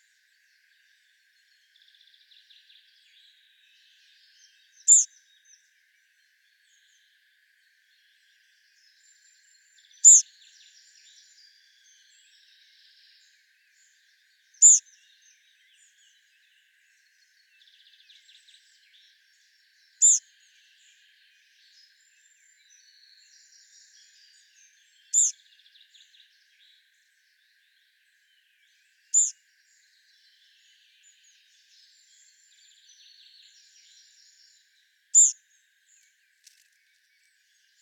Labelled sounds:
Tree Pipit (Anthus trivialis)
- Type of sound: call